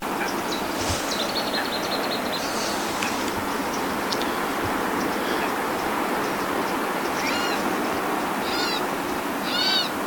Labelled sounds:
Water Rail (Rallus aquaticus)
- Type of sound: alarm call
- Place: Iraklio (near Skafidaras), Crete, Decentralized Administration of Crete, Greece
- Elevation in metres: 0
- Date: 2023-01-19 17:00